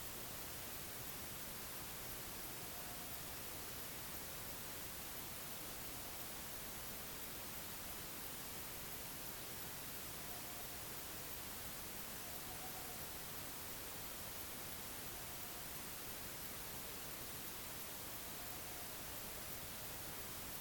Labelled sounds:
Boreal Owl (Aegolius funereus)
- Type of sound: song